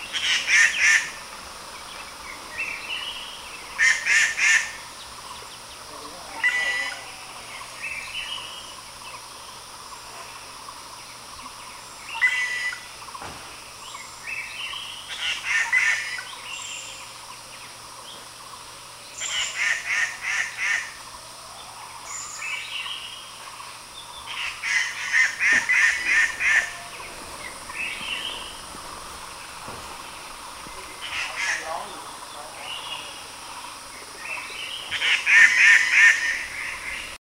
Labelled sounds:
Grey Treepie (Dendrocitta formosae)
- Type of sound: call